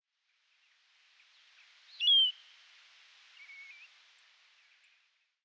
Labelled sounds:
European Golden Plover (Pluvialis apricaria)
- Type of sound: call, flight call
- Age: juvenile
- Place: Westenschouwen, Schouwen-Duiveland, Zeeland, Netherlands
- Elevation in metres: 10
- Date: 2022-10-31 09:16